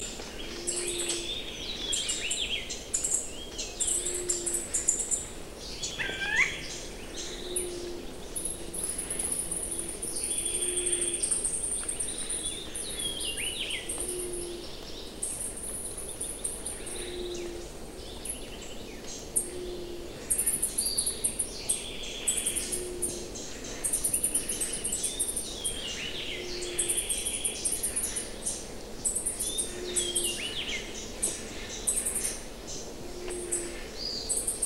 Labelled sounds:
White-faced Quail-Dove (Zentrygon albifacies)
- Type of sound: song
- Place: Lagos de Montebello, Chiapas, Mexico
- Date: 2003-04-12 08:30
- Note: ID certainty 100%. (Archiv. tape 164 side B track 32 seq. D)